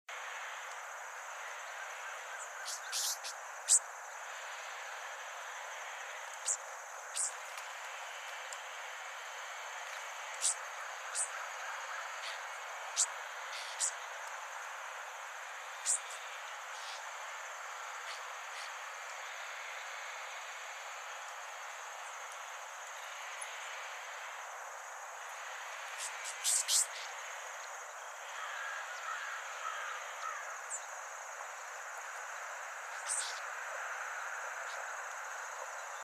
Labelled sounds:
Savannah Sparrow (Passerculus sandwichensis)
- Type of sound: interaction/chase calls
- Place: Huntingdon Valley, PA, United States
- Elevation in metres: 50
- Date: 2008-10-28